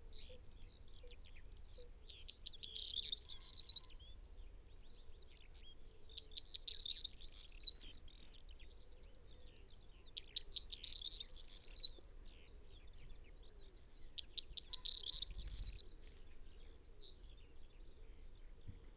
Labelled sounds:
Corn Bunting (Emberiza calandra)
- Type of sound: song